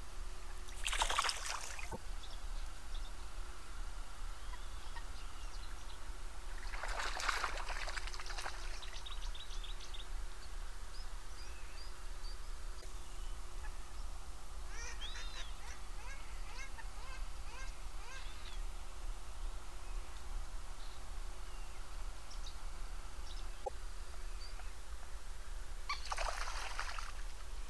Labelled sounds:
Common Moorhen (Gallinula chloropus)
- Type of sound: call